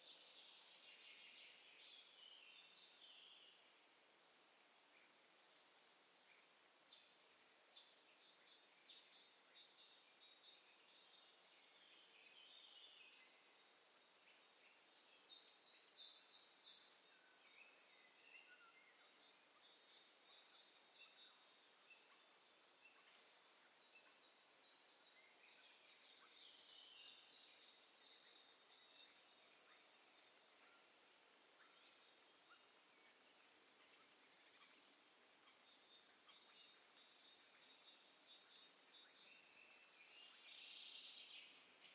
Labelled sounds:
Short-toed Treecreeper (Certhia brachydactyla)
- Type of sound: song
- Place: La Porte-du-Der, Haute-Marne, Grand Est, France
- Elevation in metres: 170
- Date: 2021-04-18 10:44